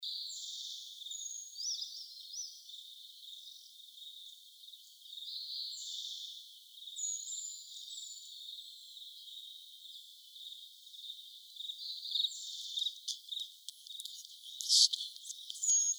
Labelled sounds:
Brown Creeper (Certhia americana)
- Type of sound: song
- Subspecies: albescens
- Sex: male
- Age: adult
- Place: South Fork Cave Creek Canyon, Chiricahua Mountains, Cochise County, Arizona, United States
- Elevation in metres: 1700
- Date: 2013-07-10 08:00
- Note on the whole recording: two cuts;I think two-note at end is like a song phrase, not a call